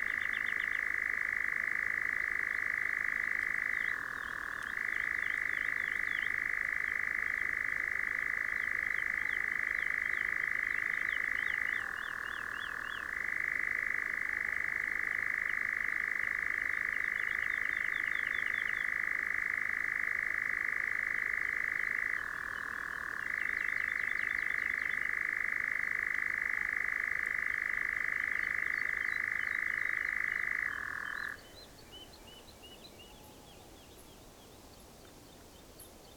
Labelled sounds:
European Nightjar (Caprimulgus europaeus)
- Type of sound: song